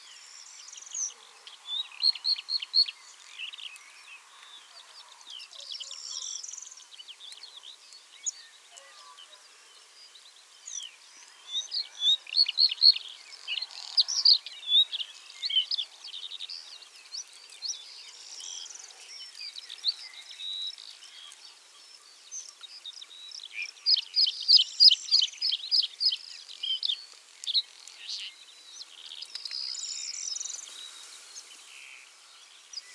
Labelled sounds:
Bluethroat (Luscinia svecica)
- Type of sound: song